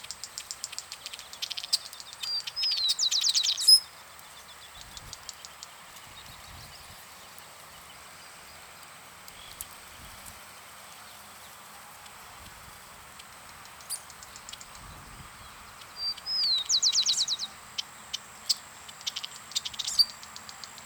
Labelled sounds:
Dinelli's Doradito (Pseudocolopteryx dinelliana)
- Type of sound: song
- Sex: male
- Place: Laguna Setubal, margen derecho, Santa Fe, Argentina
- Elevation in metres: 12
- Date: 2009-09-20 17:30
- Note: Grabación original filtrada con filtro "pasa altos" a 1740 Hz -6 dB y 777 Hz -6 dB para reducir ruidos, luego amplificado. Hábitat: costa de la laguna con vegetación de denso "juncal" (Schoenoplectus californicus), además había sauce criollo (Salix humboldtiana), aliso de río (Tessaria integrifolia), guacos (Mikania spp.), margarita de bañado (Senecio bonariensis), duraznillos y falsa verdolaga (Ludwigia spp.), saeta (Sagittaria montevidensis), repollito del agua (Pistia stratiotes), camalote (Eichhornia crassipes) y helechito de agua (Azolla filiculoides). El macho se posaba en lo alto de los juncos y emitía la vocalización, luego volvía hacia el probable lugar de nidificación. Dos parejas en el lugar. Trabajo enviado a consideración para publicar en la revista Nuestras Aves (AR)